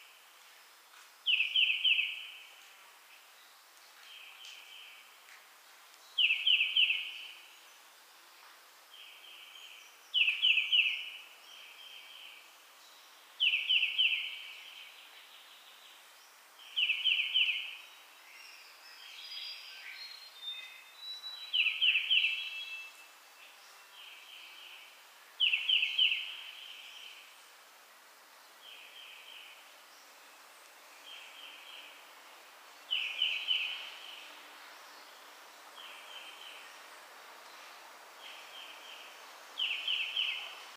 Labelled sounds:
Green Shrike-Vireo (Vireolanius pulchellus)
- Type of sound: song